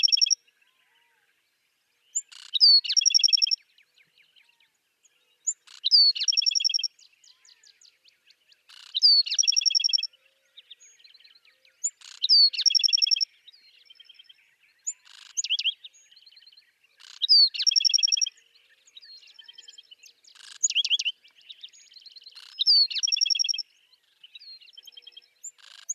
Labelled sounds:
Black-throated Sparrow (Amphispiza bilineata)
- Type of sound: dawn song